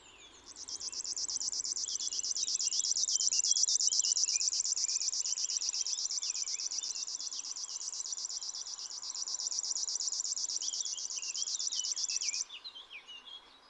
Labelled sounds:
River Warbler (Locustella fluviatilis)
- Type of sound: song
- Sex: male
- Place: Saint-Ghislain, Hainaut, Wallonie, Belgium
- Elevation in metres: 20
- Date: 2020-05-24 11:00
- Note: Quite far from his regular area. HP Filter 1000Hz, -6dB. Telinga Pro 5 + Mixpre 3